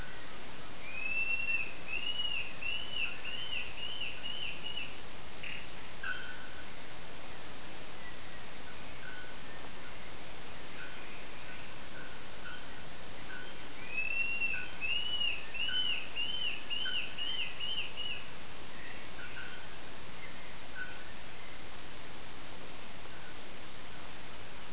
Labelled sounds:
Tufted Antshrike (Mackenziaena severa)
- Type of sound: song
- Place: PETP Jacarandá, Teresópolis, State of Rio de Janeiro, Brazil
- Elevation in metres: 1100
- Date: 2014-10-11 10:30